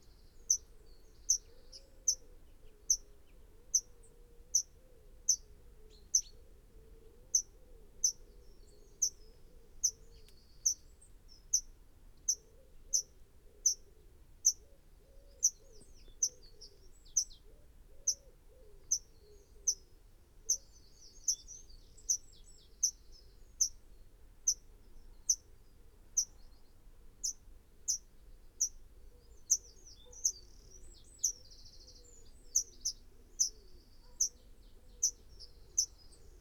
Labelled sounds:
Yellowhammer (Emberiza citrinella)
- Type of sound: call